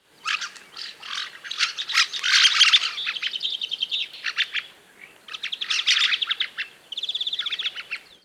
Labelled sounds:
Ring Ouzel (Turdus torquatus)
- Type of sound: flight call
- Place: Serranía de Ronda (near Ronda), Málaga, Andalucía, Spain
- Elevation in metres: 1300
- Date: 2016-03-24 09:00